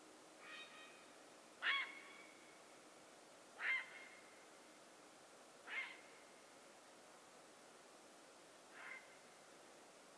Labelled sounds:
Grey Heron (Ardea cinerea)
- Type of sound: nocturnal flight call
- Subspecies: cinerea
- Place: IJsselstein, IJsselstein, Utrecht, Netherlands
- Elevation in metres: 0
- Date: 2020-04-02 00:01